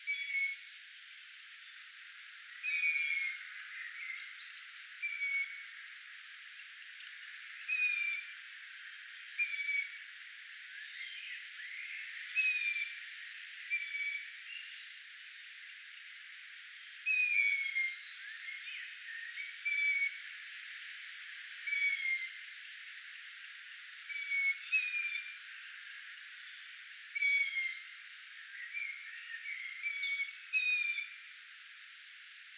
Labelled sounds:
Long-eared Owl (Asio otus)
- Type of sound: begging call
- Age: juvenile
- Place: Wildenloh Ziegelweg (near Oldenburg), Niedersachsen, Germany
- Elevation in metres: 10
- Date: 2020-06-08 22:30
- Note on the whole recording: At least 2 owlets seen, maybe 3 individuals, still fluffy but already able to fly short distances (from tree to tree). Sat in a single tree next to a road in a suburban area. One bird at least changed position or had a different postion from the beginning as the call is fainter. Around 5:36 begging increases as an adult bird came by. High-Pass Filter (1500Hz and 24db) to cancle out some of the cars from the nearby road and amplified (5db)